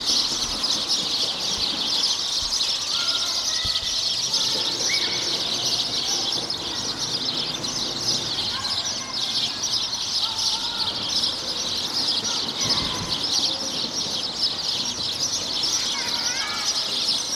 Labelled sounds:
House Sparrow (Passer domesticus)
- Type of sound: call, song
- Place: Santa Maria, Mato Santo Espírito(near Tavira), Tavira, Faro, Portugal
- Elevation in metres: 30
- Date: 2019-01-29 17:07